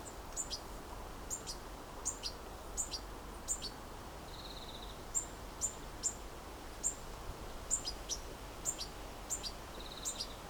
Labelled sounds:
European Goldfinch (Carduelis carduelis)